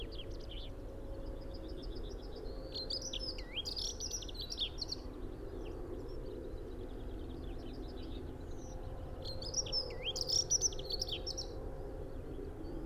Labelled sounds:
Dunnock (Prunella modularis)
- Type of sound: song
- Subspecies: occidentalis
- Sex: male
- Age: adult
- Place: Ryedale District (near Helperthorpe), North Yorkshire, England, United Kingdom
- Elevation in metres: 90
- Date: 2022-03-09 07:34